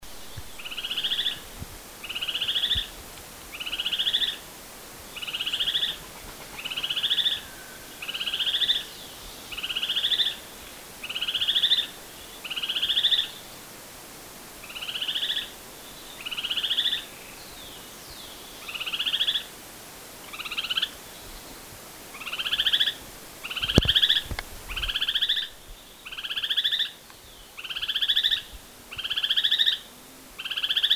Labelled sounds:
Perija Tapaculo (Scytalopus perijanus)
- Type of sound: song
- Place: Cesar. Manaure, Serranía de Perijá, Páramo de Sabana Rubia, Colombia
- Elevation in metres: 2500
- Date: 2015-03-31 16:30